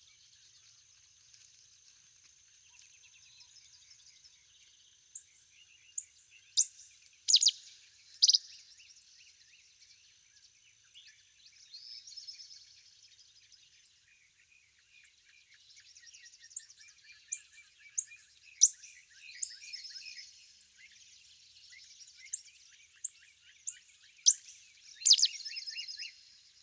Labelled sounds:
Botteri's Sparrow (Peucaea botterii)